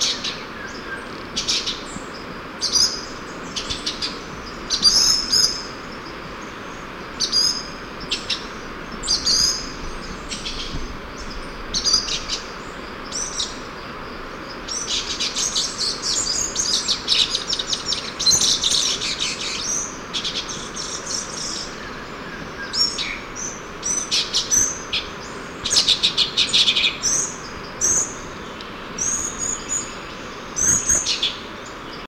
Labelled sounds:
Ochre-breasted Tanager (Chlorothraupis stolzmanni)
- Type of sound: dawn song